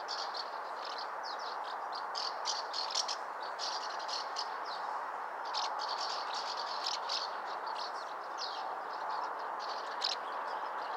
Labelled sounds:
Common House Martin (Delichon urbicum)
- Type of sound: flight call